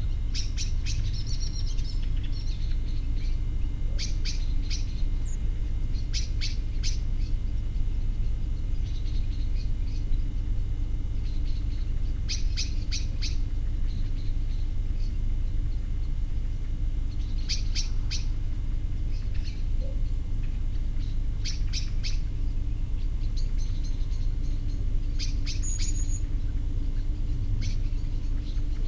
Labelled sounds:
Common Blackbird (Turdus merula)